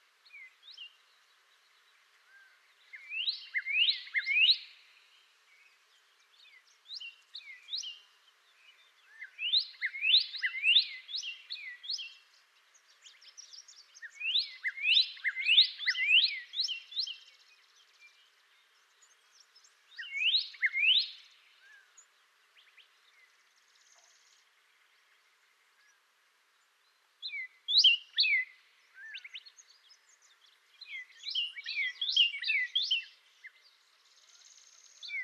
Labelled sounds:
Pyrrhuloxia (Cardinalis sinuatus)
- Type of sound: song